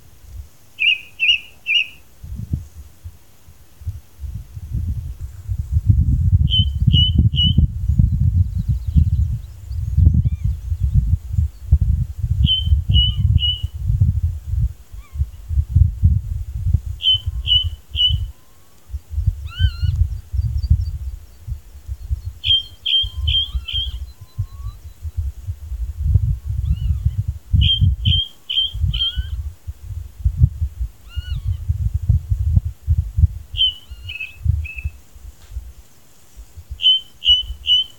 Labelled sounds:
Ring Ouzel (Turdus torquatus)
- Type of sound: song